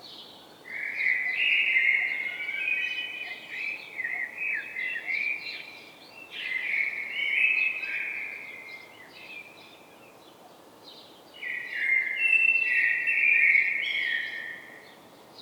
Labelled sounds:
Common Blackbird (Turdus merula)
- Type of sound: song